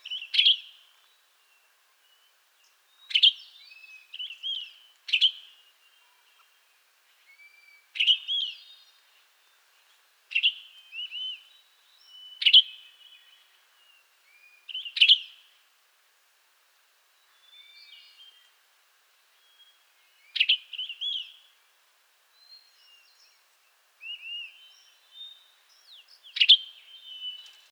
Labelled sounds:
Western Tanager (Piranga ludoviciana)
- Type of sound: vesper calling